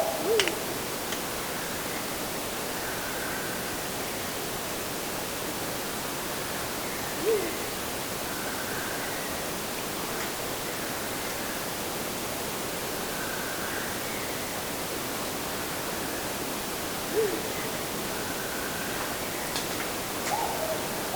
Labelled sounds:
African Wood Owl (Strix woodfordii)
- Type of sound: song